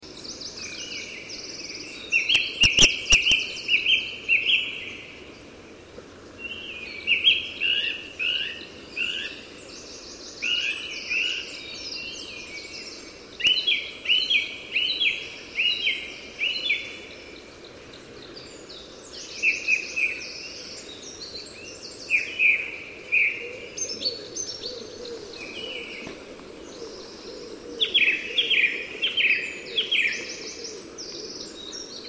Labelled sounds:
Song Thrush (Turdus philomelos)
- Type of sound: song
- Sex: male
- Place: Saint-Martin-d'Uriage, Isère, Auvergne-Rhône-Alpes, France
- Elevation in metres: 1100
- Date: 2019-03-24 09:00